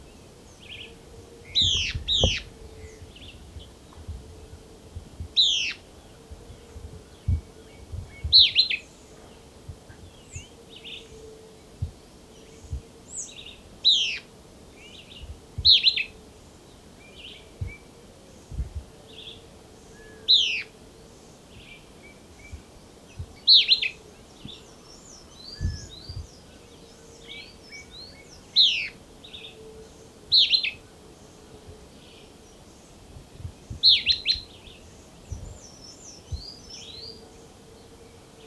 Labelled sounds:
Euler's Flycatcher (Lathrotriccus euleri)
- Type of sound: call, song
- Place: Cesário Lange, Cesário Lange, São Paulo, Brazil
- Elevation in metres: 600
- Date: 2017-09-21 06:30